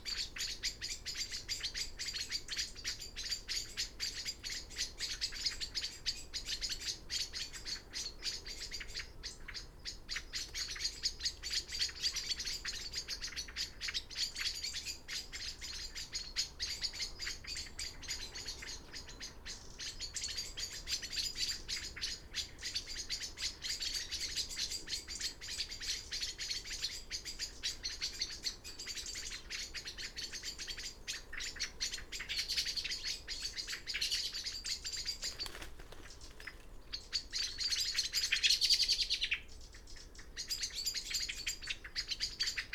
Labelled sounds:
Common Blackbird (Turdus merula)